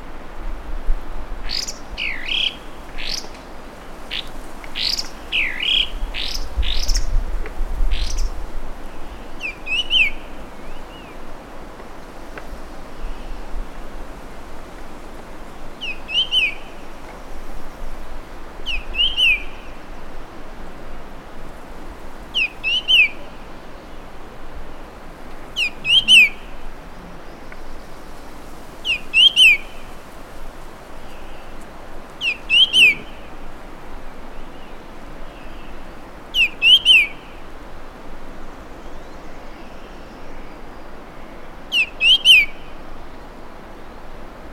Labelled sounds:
Elliot's Laughingthrush (Trochalopteron elliotii)